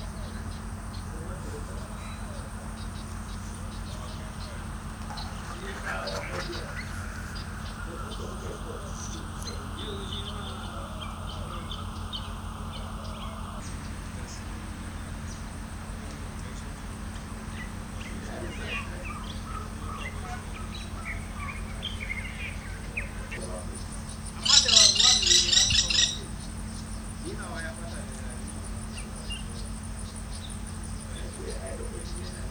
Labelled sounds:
African Grey Woodpecker (Dendropicos goertae)